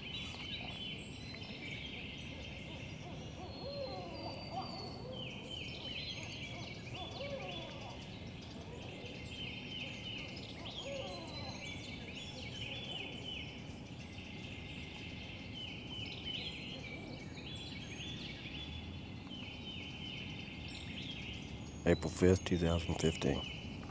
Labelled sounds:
Barred Owl (Strix varia)